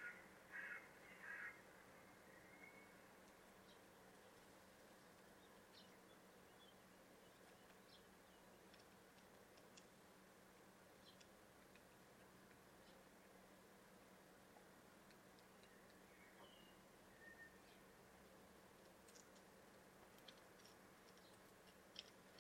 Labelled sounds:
Hooded Crow (Corvus cornix)